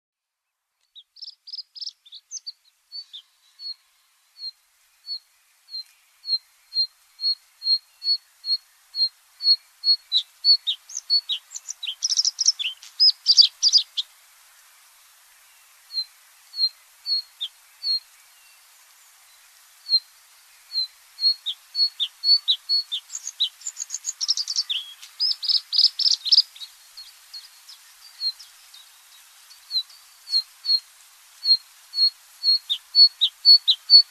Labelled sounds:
Bluethroat (Luscinia svecica)
- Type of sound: song
- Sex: male
- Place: Laarne, East Flanders, Flemish Region, Belgium
- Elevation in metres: 10
- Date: 2007-03-29 17:00